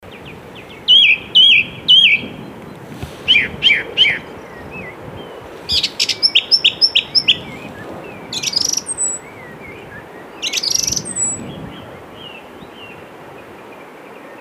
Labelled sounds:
Song Thrush (Turdus philomelos)
- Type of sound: song
- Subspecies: clarkei
- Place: Wassenaarse Slag, Wassenaar, Zuid-Holland, Netherlands
- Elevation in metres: 5
- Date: 2010-04-12 20:57